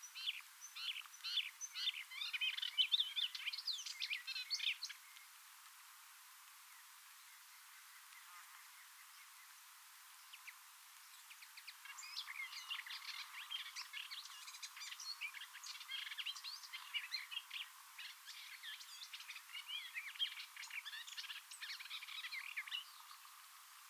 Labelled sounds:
Melodious Warbler (Hippolais polyglotta)
- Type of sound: song